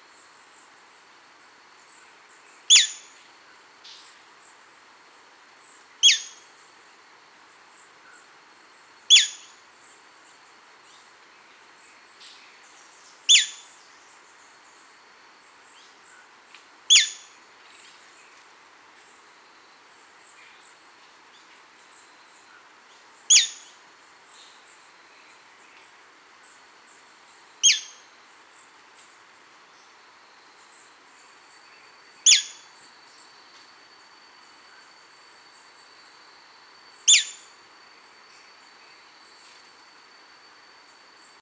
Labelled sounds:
Russet-winged Spadebill (Platyrinchus leucoryphus)
- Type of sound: call